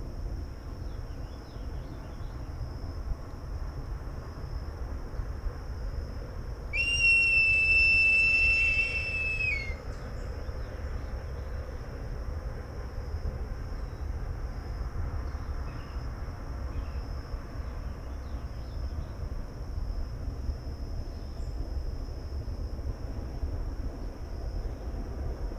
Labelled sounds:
Great Black Hawk (Buteogallus urubitinga)
- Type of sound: song